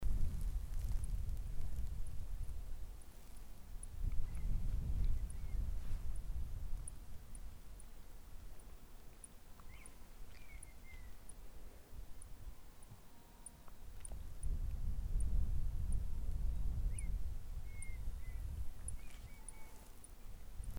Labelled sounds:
Grassland Sparrow (Ammodramus humeralis)
- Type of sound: alarm call
- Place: Estancia Virocay, Virasoro, Corrientes, Argentina
- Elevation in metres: 100
- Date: 2011-11-23